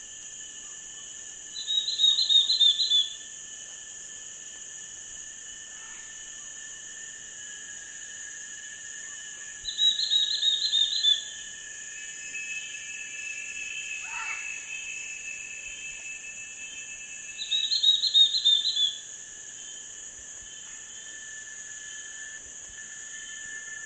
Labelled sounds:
Ferruginous-backed Antbird (Myrmoderus ferrugineus)
- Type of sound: song
- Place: Surama Eco-Lodge, Guyana
- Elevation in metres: 90
- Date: 2019-10-08 08:30